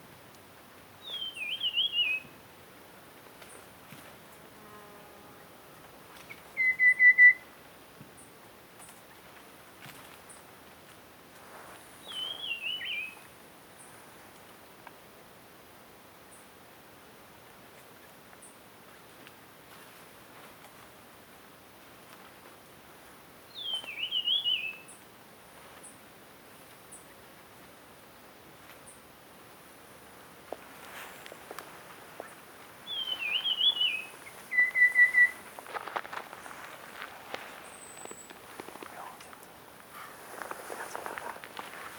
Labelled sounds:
Dusky Fulvetta (Schoeniparus brunneus)
- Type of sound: song
- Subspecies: brunneus
- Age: adult
- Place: Taiwan, Nantou County, Taiwan Province
- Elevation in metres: 1300
- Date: 2019-11-16 09:12